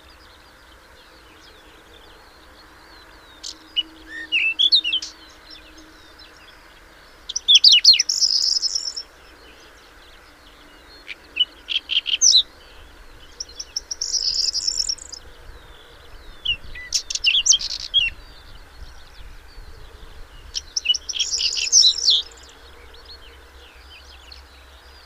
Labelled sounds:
Whinchat (Saxicola rubetra)
- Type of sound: song